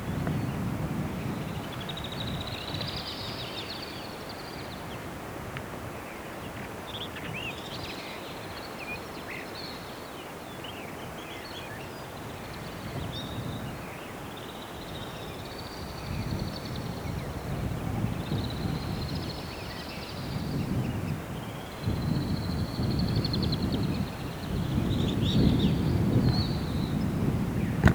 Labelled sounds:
Alpine Swift (Tachymarptis melba)
- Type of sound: flight call
- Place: Demirkazık, Çamardı, Nigde, Turkey
- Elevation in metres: 1600
- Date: 2023-05-08 16:30